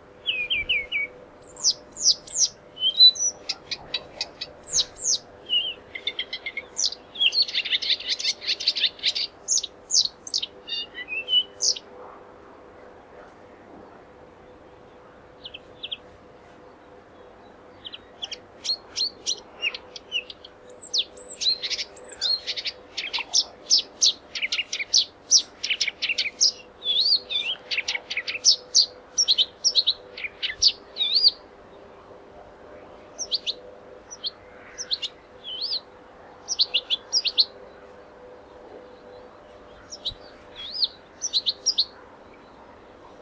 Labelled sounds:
Blyth's Reed Warbler (Acrocephalus dumetorum)
- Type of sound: song